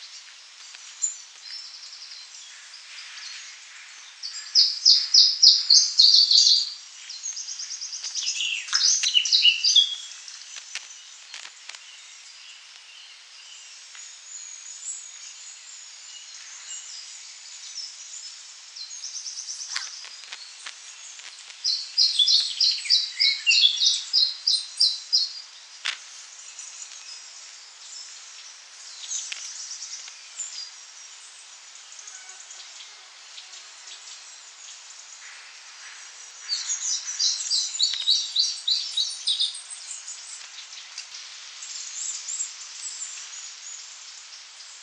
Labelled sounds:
Iberian Chiffchaff (Phylloscopus ibericus)
- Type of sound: song